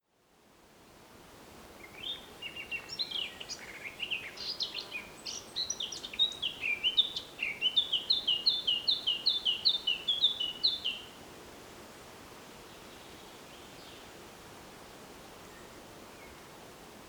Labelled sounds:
Eurasian Blackcap (Sylvia atricapilla)
- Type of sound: song
- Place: Naturpark Stromberg-Heuchelberg, Baden-Württemberg, Germany
- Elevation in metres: 340
- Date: 2017-06-15 15:12
- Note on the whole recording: Mixed forest. Same bird as XC430623